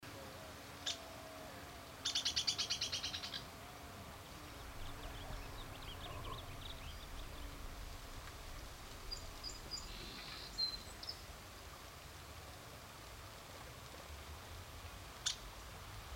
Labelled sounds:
Ladder-backed Woodpecker (Dryobates scalaris)
- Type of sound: call, call and whinny
- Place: Salt River - Coon Bluff Recreation Area, Maricopa County, Arizona, United States
- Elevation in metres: 400
- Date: 2014-06-23 18:02